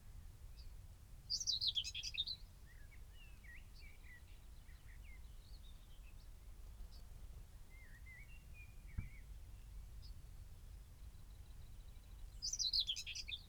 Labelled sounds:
Common Whitethroat (Curruca communis)
- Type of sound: song